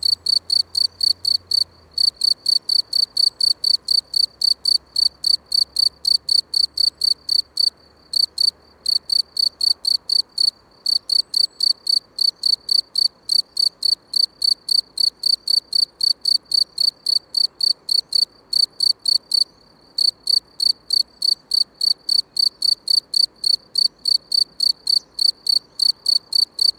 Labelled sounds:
Field Cricket (Gryllus campestris)
- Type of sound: calling song